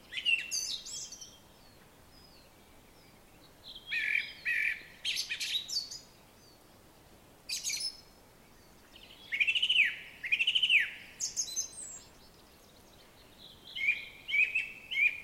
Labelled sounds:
Song Thrush (Turdus philomelos)
- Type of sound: song